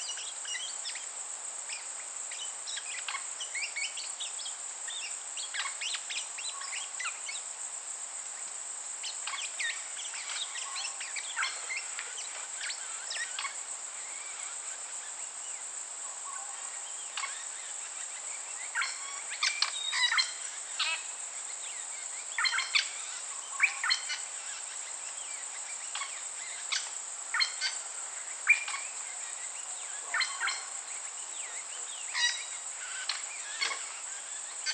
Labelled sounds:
Fork-tailed Drongo (Dicrurus adsimilis)